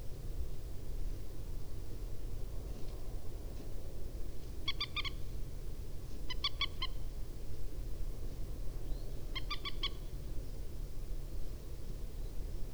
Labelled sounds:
Common Moorhen (Gallinula chloropus)
- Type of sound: call